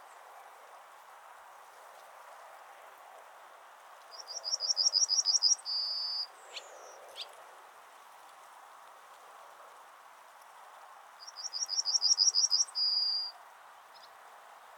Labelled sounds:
Yellowhammer (Emberiza citrinella)